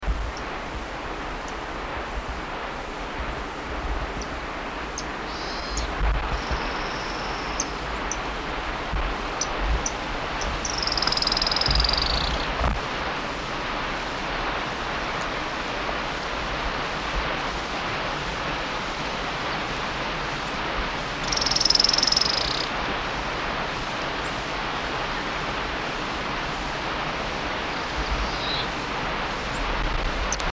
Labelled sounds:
White-browed Tit-Spinetail (Leptasthenura xenothorax)
- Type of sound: call, song
- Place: Cuzco; Mantanay; not far from Urubamba, Peru
- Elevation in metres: 4100
- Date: 2003-10-31
- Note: Previously published on AVoCet as AV10377. Certainty: 100%. ID determined by: not specifically indicated; recordist normally sees birds recorded and indicates if any question; matches XC cuts. GPS: very rough estimate from Google Earth